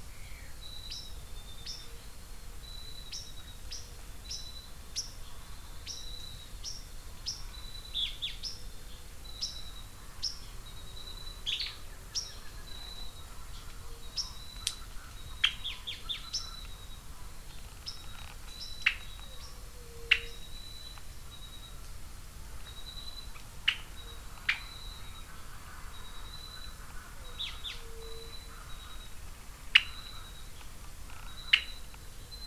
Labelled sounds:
Rusty-fronted Tody-Flycatcher (Poecilotriccus latirostris)
- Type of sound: call